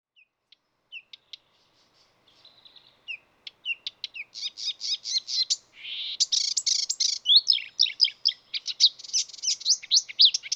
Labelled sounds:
Marsh Warbler (Acrocephalus palustris)
- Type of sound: song
- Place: Grycksbo, Falun Municipality, Dalarnas län, Sweden
- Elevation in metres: 130
- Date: 2021-06-12 23:00